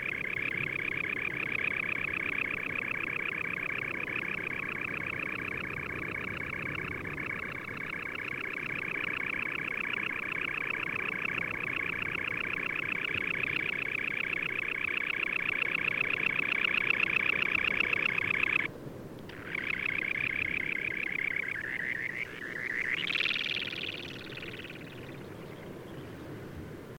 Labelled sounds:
Semipalmated Sandpiper (Calidris pusilla)
- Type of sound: song